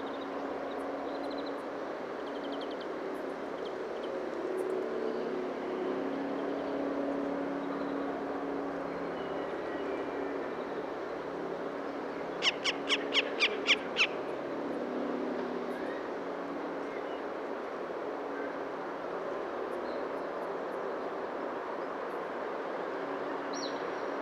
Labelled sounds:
Swamp Harrier (Circus approximans)
- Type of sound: call